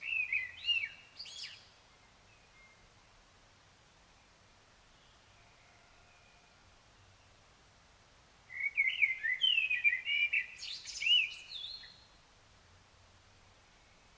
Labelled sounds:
Common Blackbird (Turdus merula)
- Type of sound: song